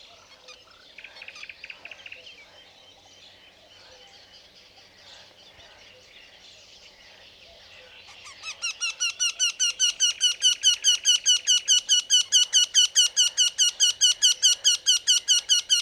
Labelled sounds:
Eurasian Wryneck (Jynx torquilla)
- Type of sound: song